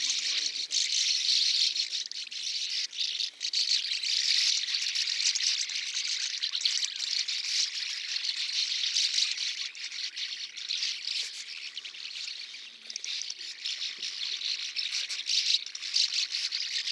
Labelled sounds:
Pale Martin (Riparia diluta)